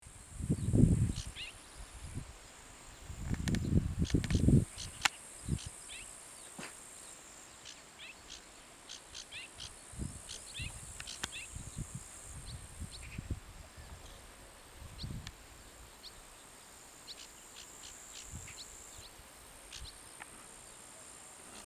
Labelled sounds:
Sedge Warbler (Acrocephalus schoenobaenus)
- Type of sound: subsong
- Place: Toky, Pidvolochys'kyi district, Ternopil's'ka oblast, Ukraine
- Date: 2018-06-21 19:19